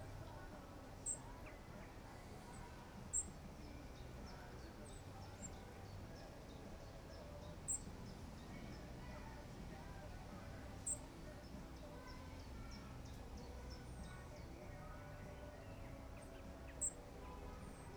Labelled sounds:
European Robin (Erithacus rubecula)
- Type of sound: begging call
- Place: Mariekerke Bornemstraat (near Bornem), Antwerpen, Vlaams Gewest, Belgium
- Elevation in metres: 10
- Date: 2023-05-03 14:30